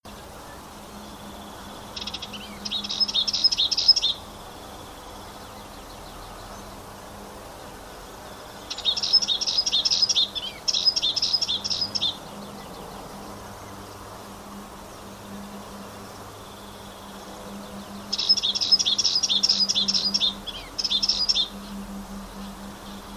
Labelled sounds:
Melodious Warbler (Hippolais polyglotta)
- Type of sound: song
- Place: Vila Pouca de Aguiar, Vila Pouca de Aguiar, Vila Real, Portugal
- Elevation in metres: 650
- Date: 2017-06-29 09:00
- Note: Habitat consituído por silvas, oliveiras e pinheiros